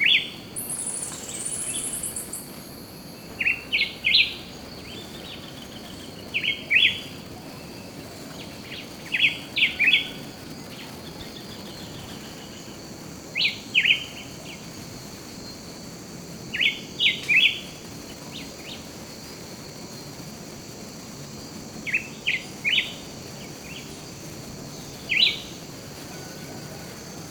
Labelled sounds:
Black-whiskered Vireo (Vireo altiloquus)
- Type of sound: song